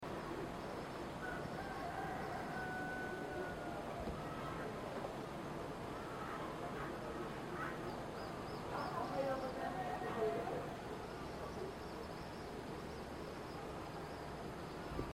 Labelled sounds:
Asian Palm Swift (Cypsiurus balasiensis)
- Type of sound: call
- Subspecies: infumatus
- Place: tp. Hội An, Quảng Nam, Vietnam
- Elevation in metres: 10
- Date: 2016-01-16 08:30
- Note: A flock of birds calling in flight over a resort. A domestic chickens can also be heard